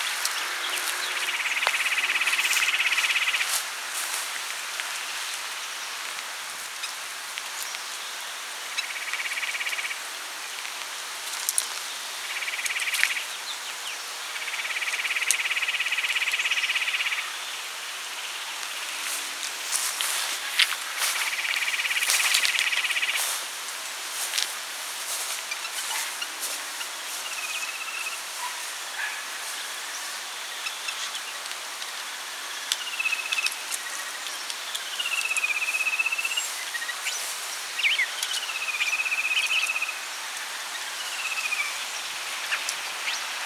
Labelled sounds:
Red-breasted Nuthatch (Sitta canadensis)
- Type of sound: call, trills
- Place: Loveland, Larimer County, Colorado, United States
- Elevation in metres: 1500
- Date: 2018-04-01 16:00